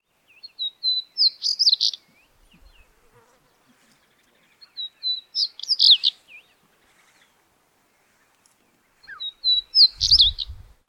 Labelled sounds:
White-bellied Redstart (Luscinia phaenicuroides)
- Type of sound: song
- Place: Nangqen, China
- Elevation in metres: 3800
- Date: 2010-06-27
- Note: Song by male